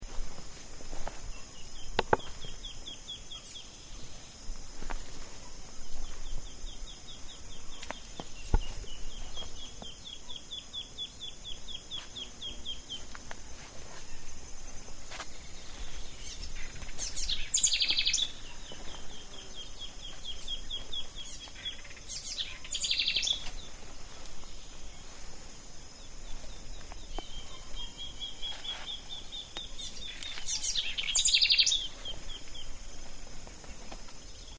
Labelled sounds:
Muscovy Duck (Cairina moschata)
- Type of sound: call
- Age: juvenile
- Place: Alrededores Lago Limon (Itiyuro), Salvador Mazza, Salta, Argentina
- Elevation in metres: 700
- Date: 2013-01-23 11:00